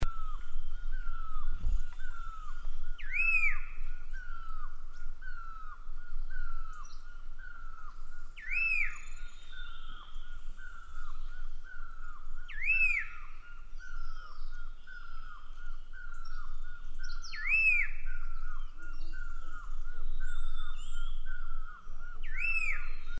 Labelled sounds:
Chestnut-crowned Laughingthrush (Trochalopteron erythrocephalum)
- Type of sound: song
- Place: Eaglenest Wildlife Sanctuary, Arunachal Pradesh, India
- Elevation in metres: 2500
- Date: 2011-04-17 14:30
- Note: Chestnut-crowned Laughingthrush